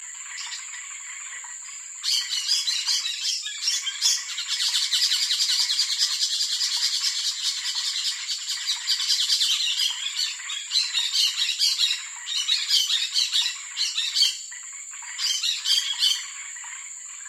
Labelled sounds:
Orange-chinned Parakeet (Brotogeris jugularis)
- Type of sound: song
- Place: Salto de Agua, Pijijiapan, Chiapas, Mexico
- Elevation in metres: 10
- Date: 2017-09-03 09:30